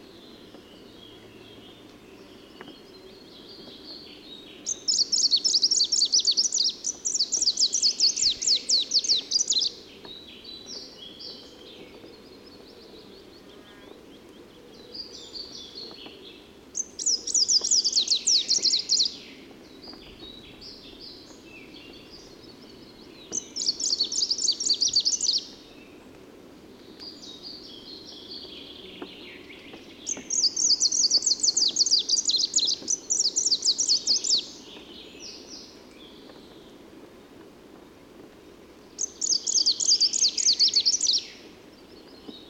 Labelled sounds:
Greenish Warbler (Phylloscopus trochiloides)
- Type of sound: song